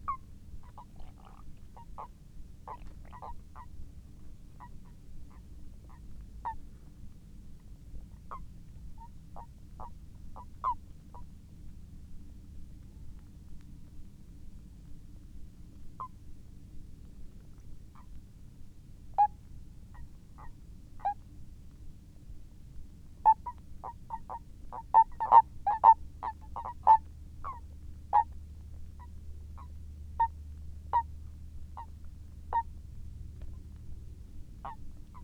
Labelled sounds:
Common Toad (Bufo bufo)
- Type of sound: advertisement call